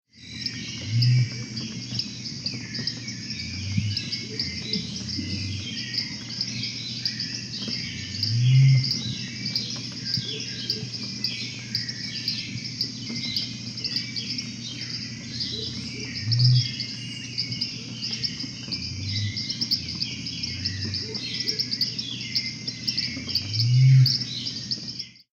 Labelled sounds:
Great Curassow (Crax rubra)
- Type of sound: booming
- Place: Esquinas lodge, Piedras Blancas NP, Puntarenas, Costa Rica
- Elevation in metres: 100
- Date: 2010-03-20 05:15
- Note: (Background: Blue-crowned Motmot, Clay-coloured Thrush)